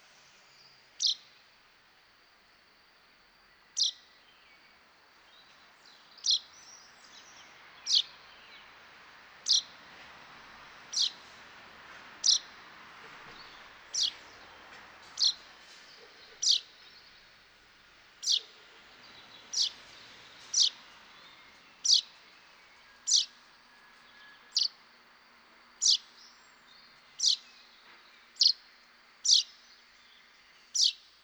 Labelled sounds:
Common Chaffinch (Fringilla coelebs)
- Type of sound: call, song
- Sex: male
- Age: adult
- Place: Elorrio, Bizkaia., Spain
- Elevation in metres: 240
- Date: 2023-05-02 21:00
- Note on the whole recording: Audacity: Normalized to -3dB. High pass filter